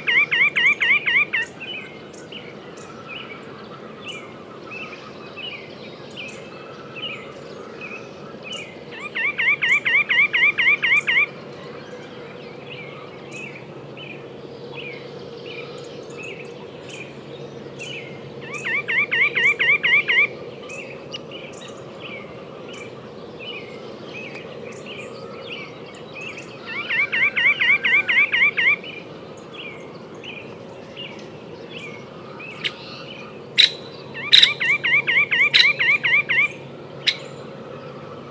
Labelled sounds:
White-breasted Nuthatch (Sitta carolinensis)
- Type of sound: song